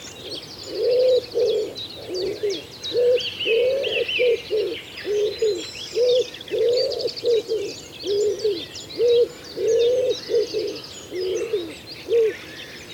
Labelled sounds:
Common Wood Pigeon (Columba palumbus)
- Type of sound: song
- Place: Arrondissement Antwerpen (near Kalmthout), Antwerp, Flanders, Belgium
- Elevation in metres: 20
- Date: 2022-05-30 10:00